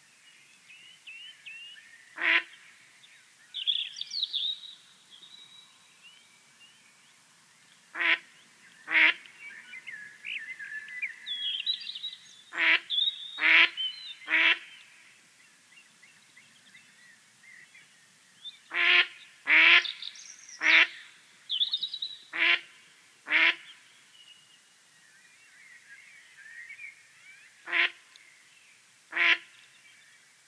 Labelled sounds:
Mallard (Anas platyrhynchos)
- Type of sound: call